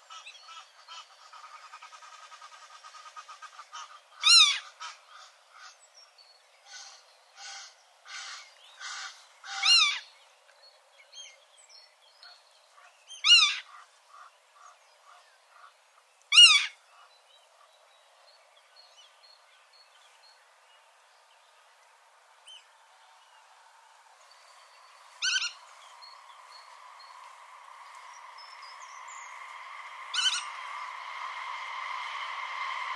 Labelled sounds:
Black-tailed Godwit (Limosa limosa)